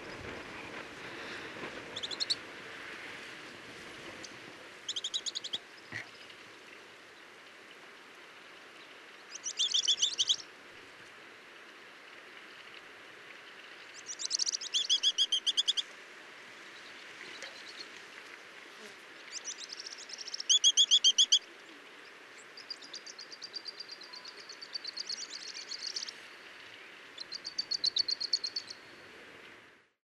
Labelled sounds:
Plain-mantled Tit-Spinetail (Leptasthenura aegithaloides)
- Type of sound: call